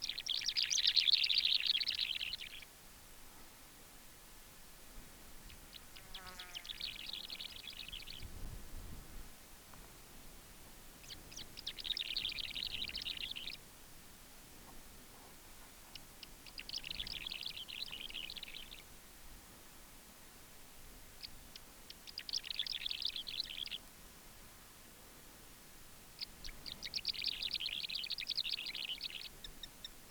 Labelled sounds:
Mediterranean Short-toed Lark (Alaudala rufescens)